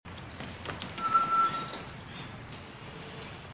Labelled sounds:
Thicket Tinamou (Crypturellus cinnamomeus)
- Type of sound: song
- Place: Cerro Guazapa-Sendero La Mora, Suchitoto, Cuscatlán, El Salvador
- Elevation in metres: 550
- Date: 2014-10-05 08:30